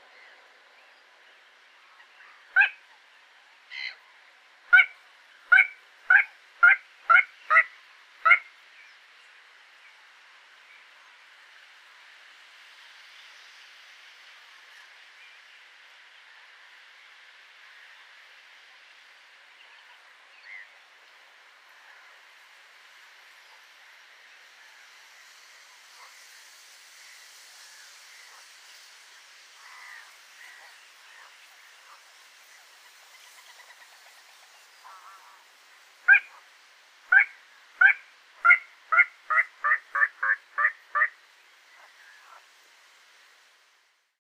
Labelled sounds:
Little Crake (Zapornia parva)
- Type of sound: song